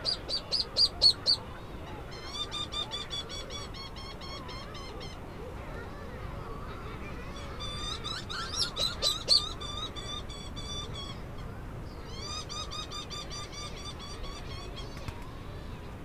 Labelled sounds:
Black-winged Petrel (Pterodroma nigripennis)
- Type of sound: call